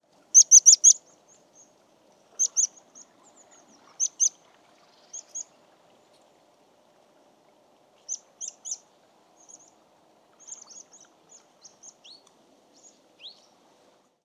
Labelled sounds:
Meadow Pipit (Anthus pratensis)
- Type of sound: flight call
- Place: Lillskärsudden, Västerbottens län, Sweden
- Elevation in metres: 0
- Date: 2019-09-18 16:00